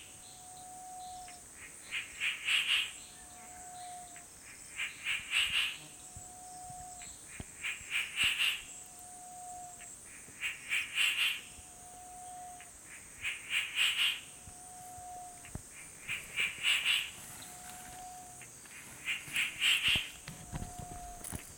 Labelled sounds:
Lowland Sooty Boubou (Laniarius leucorhynchus)